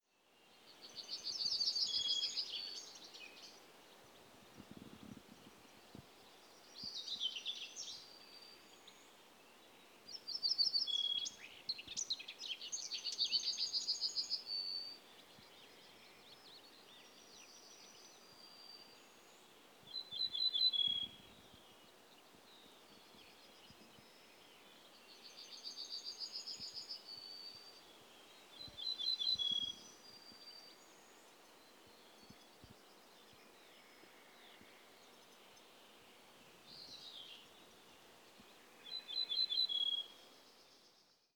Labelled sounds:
Ortolan Bunting (Emberiza hortulana)
- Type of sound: song
- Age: adult
- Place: Gmina Żnin, żniński, Kujawsko-Pomorskie, Poland
- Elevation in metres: 110
- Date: 2020-05-27 12:00
- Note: Row of trees along the road intersecting arable fields